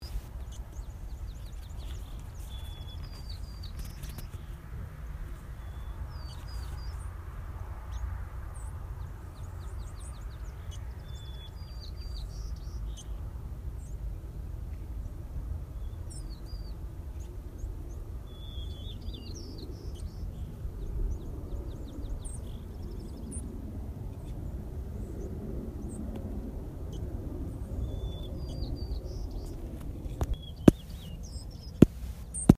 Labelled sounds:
White-crowned Sparrow (Zonotrichia leucophrys)
- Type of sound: song
- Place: Honey Brook Township (near Honey Brook), Chester County, Pennsylvania, United States
- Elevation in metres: 190
- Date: 2017-11-01 11:30